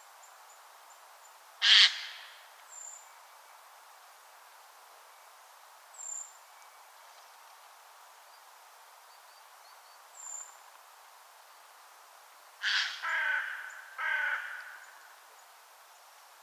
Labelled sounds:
Eurasian Jay (Garrulus glandarius)